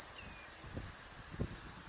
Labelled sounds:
Common Redshank (Tringa totanus)
- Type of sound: call
- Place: Paul de Lagos, Lagos, Faro, Portugal
- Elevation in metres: 30
- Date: 2022-08-24 11:36